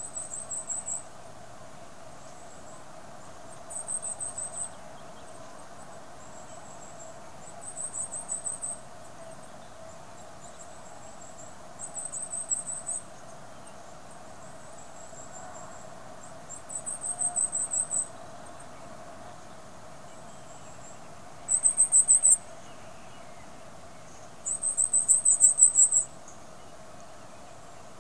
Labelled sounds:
Goldcrest (Regulus regulus)
- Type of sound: call